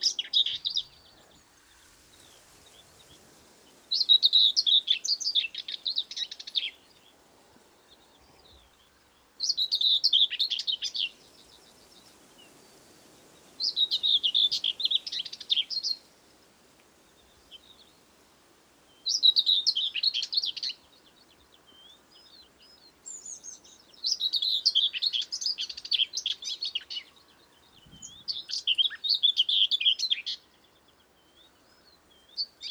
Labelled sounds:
Common Whitethroat (Curruca communis)
- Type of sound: song